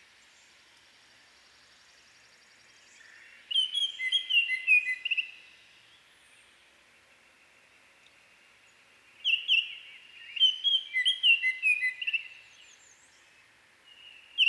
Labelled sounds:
Baltimore Oriole (Icterus galbula)
- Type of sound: song